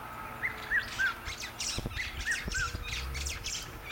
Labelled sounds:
Red-chested Cuckoo (Cuculus solitarius)
- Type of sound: song
- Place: Kongelai Escarpment, Kenya
- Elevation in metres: 1600
- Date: 2023-04-11 09:30